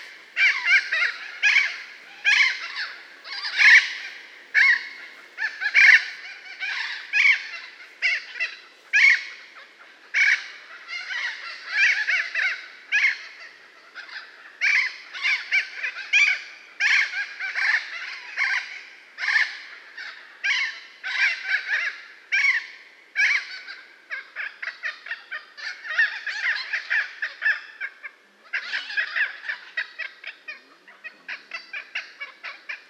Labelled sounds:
Thick-billed Parrot (Rhynchopsitta pachyrhyncha)
- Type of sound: call